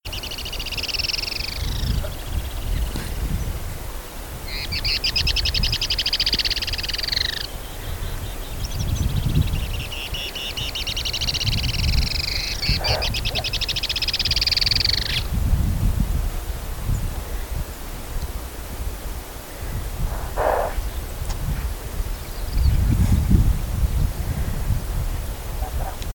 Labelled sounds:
Many-striped Canastero (Asthenes flammulata)
- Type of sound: song
- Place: District of Leimebamba (near Chuquibamba), Chachapoyas Province, Amazonas, Peru
- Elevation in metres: 3300
- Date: 2022-07-01 08:30